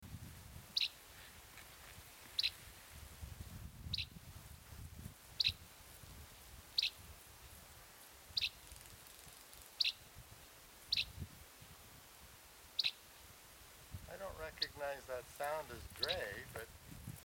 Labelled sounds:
American Grey Flycatcher (Empidonax wrightii)
- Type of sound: call
- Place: Rio Rico, Santa Cruz County, Arizona, United States
- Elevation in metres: 1100
- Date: 2017-10-15 09:30
- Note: Rio Rico golf club is a golf course lying in the valley of a major drainage. A tall cliff with Sonoran Desert scrub and mesquite bosque. This adult bird was recorded on the edge of this mesquite bosque near open space. I was about 10 meters away from the calling bird which did not seem aware or concerned of our proximity